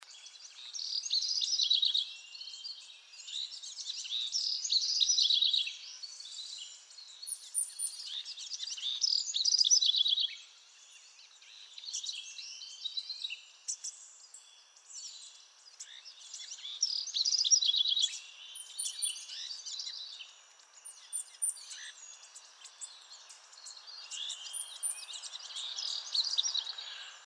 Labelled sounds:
House Wren (Troglodytes aedon)
- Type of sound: song
- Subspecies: cahooni
- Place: Mesa El Campanero, Yécora, Sonora, Mexico
- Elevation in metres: 2100
- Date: 2018-07-30 06:47